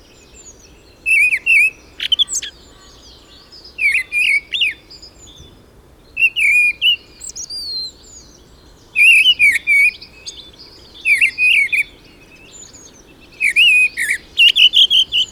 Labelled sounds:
Mistle Thrush (Turdus viscivorus)
- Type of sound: song